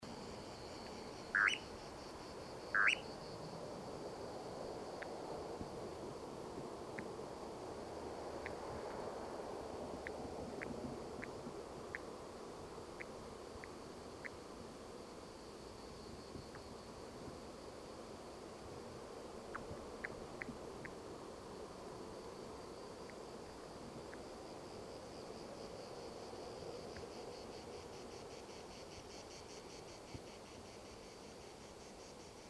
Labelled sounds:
European Nightjar (Caprimulgus europaeus)
- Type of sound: call, flight call, song
- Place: Esparreguera, El baix Llobregat nord, Catalunya, Spain
- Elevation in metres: 170
- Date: 2023-07-24 21:00